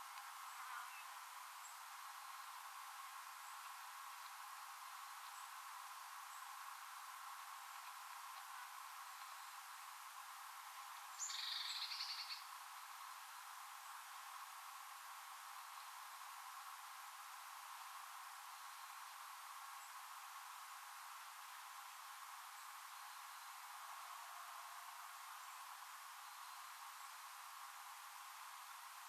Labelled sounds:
Eurasian Blue Tit (Cyanistes caeruleus)
- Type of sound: alarm